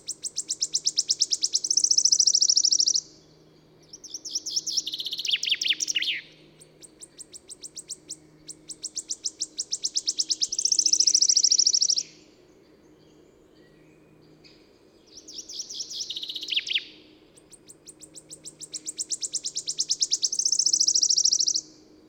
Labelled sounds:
Wood Warbler (Phylloscopus sibilatrix)
- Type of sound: song